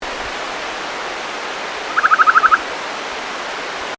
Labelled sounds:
Slender-billed Scimitar Babbler (Pomatorhinus superciliaris)
- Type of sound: song
- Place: Lama Camp, Arunachal Pradesh, India
- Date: 2009-02-13